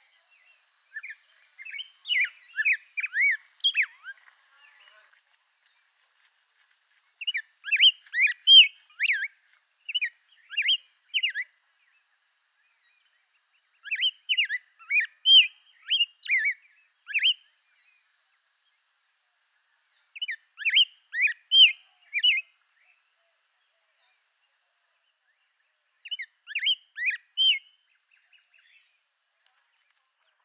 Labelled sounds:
Yellow Grosbeak (Pheucticus chrysopeplus)